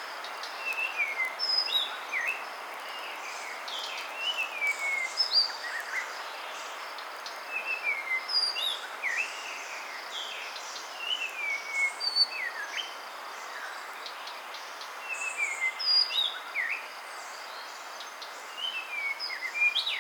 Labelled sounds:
White-vented Shama (Copsychus niger)